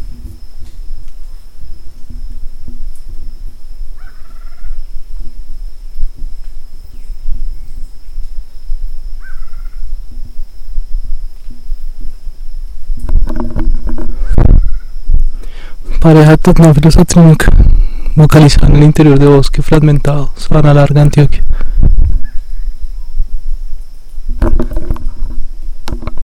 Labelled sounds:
Black-crowned Antshrike (Thamnophilus atrinucha)